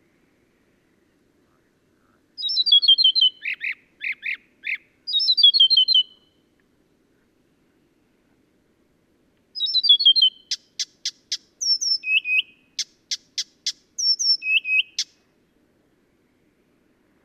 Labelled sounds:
Blyth's Reed Warbler (Acrocephalus dumetorum)
- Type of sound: song